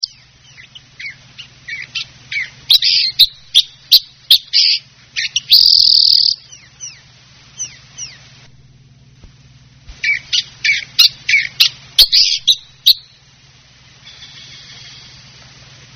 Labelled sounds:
California Thrasher (Toxostoma redivivum)
- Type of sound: song
- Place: Contra Costa County, CA, United States
- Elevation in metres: 200
- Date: 1977-05-20 06:30